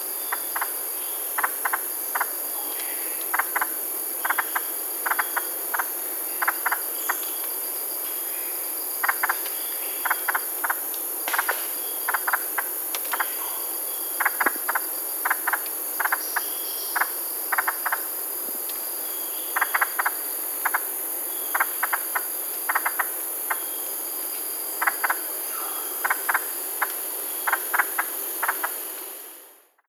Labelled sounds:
Musician Wren (Cyphorhinus arada)
- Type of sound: call
- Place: Wild Sumaco, Napo, Ecuador
- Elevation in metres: 1500
- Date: 2017-10-19 08:00